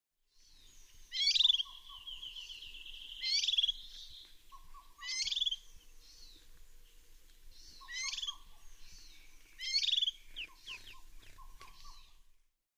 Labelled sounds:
Malagasy White-eye (Zosterops maderaspatanus)
- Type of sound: call
- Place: Ranomafana National Park, Fianarantsoa, Madagascar
- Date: 2012-10-21 07:00